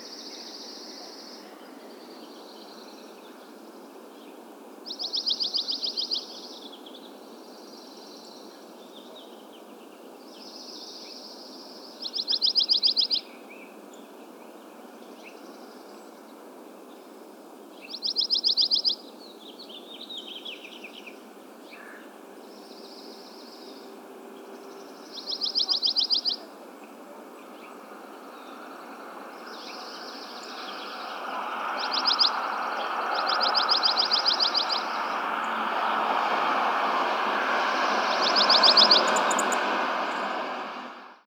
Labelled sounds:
Dark-eyed Junco (Junco hyemalis)
- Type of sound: song